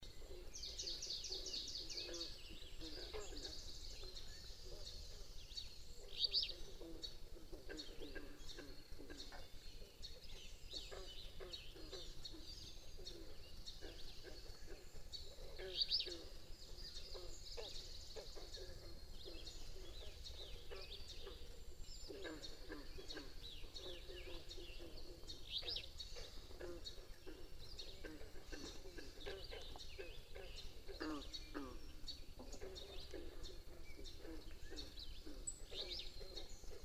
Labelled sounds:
Alder Flycatcher (Empidonax alnorum)
- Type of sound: song
- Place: New York (near Ashville), Watts Flats Wildlife Management Area Chautauqua County, New York, United States
- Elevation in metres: 440
- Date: 2019-05-26 06:30
- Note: Bird was perched in a SIlky Willow Tree emerging from a shrub swamp. Green frog chorus in the background